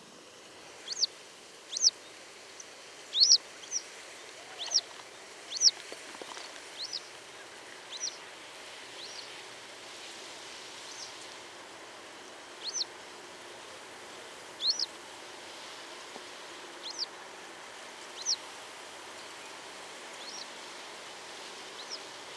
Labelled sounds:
Western Yellow Wagtail (Motacilla flava)
- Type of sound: flight call
- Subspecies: iberiae
- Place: Vauvert, Gard, Languedoc-Roussillon, France
- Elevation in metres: 0
- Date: 2018-04-22 16:00